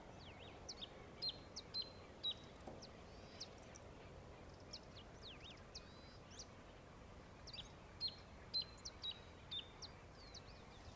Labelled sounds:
Freckle-breasted Thornbird (Phacellodomus striaticollis)
- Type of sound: song
- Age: adult
- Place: Miramar, San Justo Department, Córdoba Province, Argentina
- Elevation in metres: 80
- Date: 2023-07-28 10:00